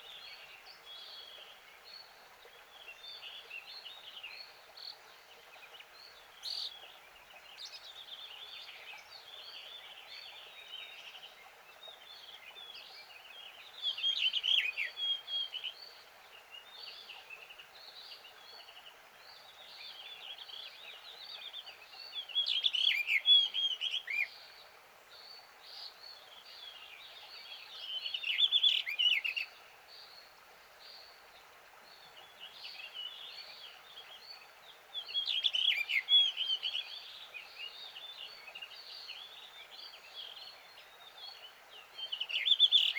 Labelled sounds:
Blue Rock Thrush (Monticola solitarius)